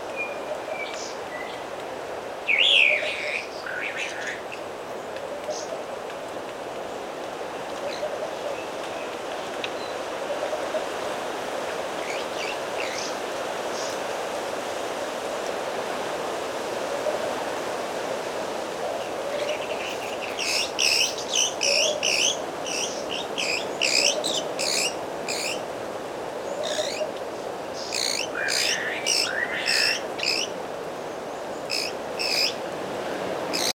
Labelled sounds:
Retz's Helmetshrike (Prionops retzii)
- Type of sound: song